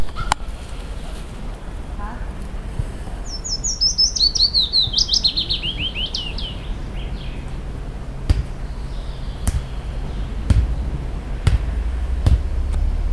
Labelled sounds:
Willow Warbler (Phylloscopus trochilus)
- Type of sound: song
- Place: Palangos miesto savivaldybė (near Palanga), Palangos miesto savivaldybė, Klaipėda County, Lithuania
- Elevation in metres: 0
- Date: 2014-06-03 18:00